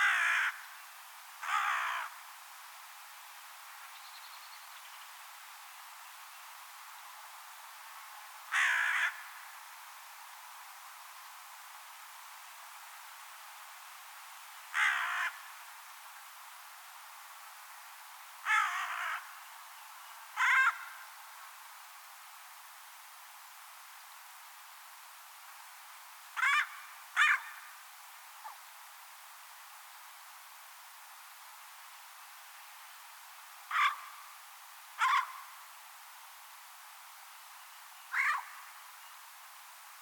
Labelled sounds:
Carrion Crow (Corvus corone)
- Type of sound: call